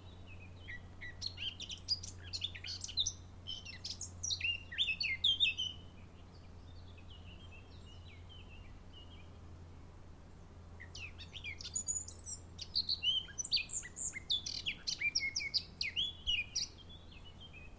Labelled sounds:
Eurasian Blackcap (Sylvia atricapilla)
- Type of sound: song